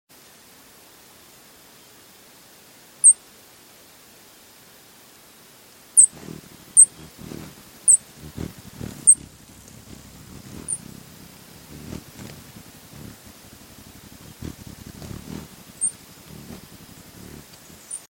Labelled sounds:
Black-breasted Puffleg (Eriocnemis nigrivestis)
- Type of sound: begging call
- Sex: female
- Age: juvenile
- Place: Pichincha: Verdecocha, Ecuador
- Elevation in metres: 3340
- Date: 2016-01-29 07:30
- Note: Also wing hum of adult female